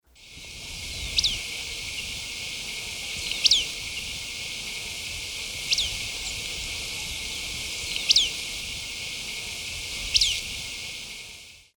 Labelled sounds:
Spot-billed Ground Tyrant (Muscisaxicola maculirostris)
- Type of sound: flight call
- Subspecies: rufescens
- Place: Pichincha: 2 km E of Calacalí, Ecuador
- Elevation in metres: 2900